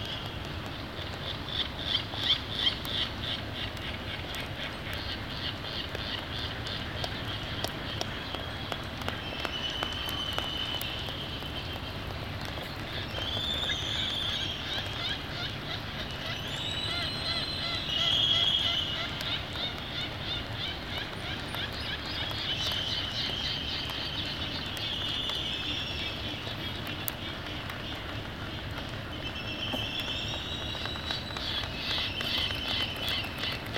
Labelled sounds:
Laysan Albatross (Phoebastria immutabilis)